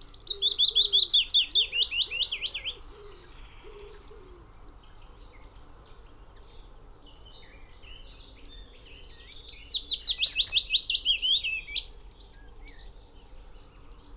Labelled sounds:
Willow Warbler (Phylloscopus trochilus)
- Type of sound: song